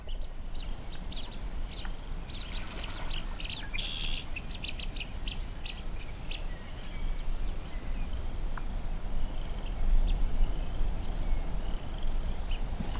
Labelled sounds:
Blue-winged Teal (Spatula discors)
- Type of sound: call
- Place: Paulo Reservoir, Valley County, Montana, United States
- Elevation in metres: 700
- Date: 2016-05-06 16:14